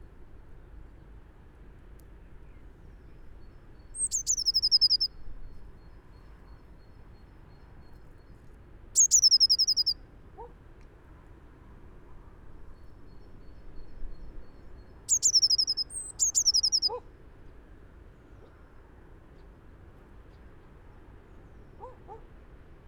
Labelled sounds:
Eurasian Blue Tit (Cyanistes caeruleus)
- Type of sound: song